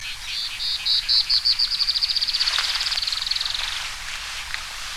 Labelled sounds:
Many-striped Canastero (Asthenes flammulata)
- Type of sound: song
- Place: Papallacta pass, Pichincha, Ecuador
- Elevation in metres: 3000
- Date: 2006-02-12 09:00
- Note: ID certainty 100%. (Archiv. tape 191 side A track 8 seq. A)